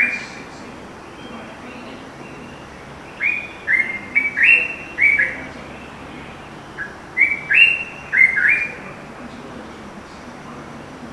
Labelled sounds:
Dark-capped Bulbul (Pycnonotus tricolor)
- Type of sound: song